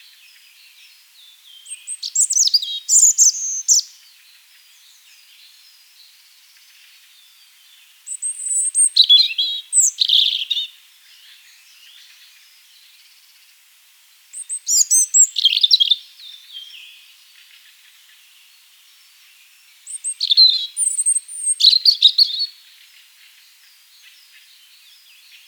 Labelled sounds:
European Robin (Erithacus rubecula)
- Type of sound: song